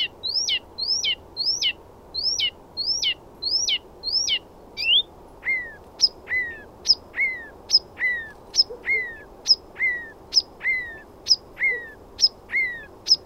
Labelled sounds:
Blyth's Reed Warbler (Acrocephalus dumetorum)
- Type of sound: song